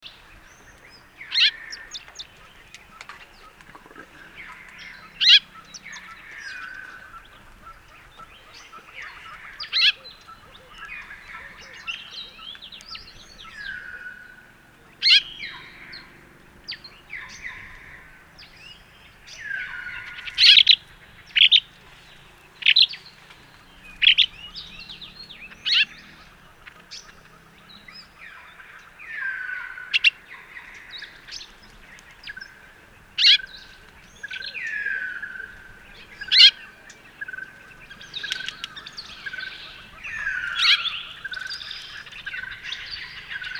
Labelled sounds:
Yellow-spotted Bush Sparrow (Gymnoris pyrgita)
- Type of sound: call
- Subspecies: pyrgita
- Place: Sof Omar, Ethiopia
- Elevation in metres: 1200
- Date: 2015-01-01 06:30
- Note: calls from a pair of birds perched high in a small tree in dense thornscrub on a steep slope